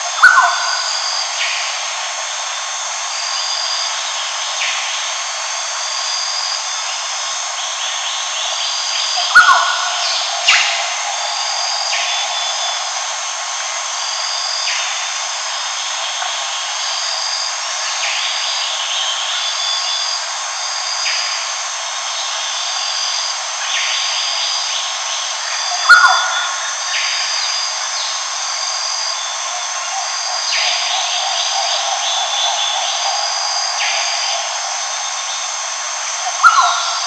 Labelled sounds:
Green-headed Oriole (Oriolus chlorocephalus)
- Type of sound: call
- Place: Ukami Forest, Udzungwa Mts, Iringa Region, Tanzania
- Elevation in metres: 1320
- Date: 2003-02-04
- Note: The typical 'liquid' call. taurao, apalis is heard. High and low pass filters used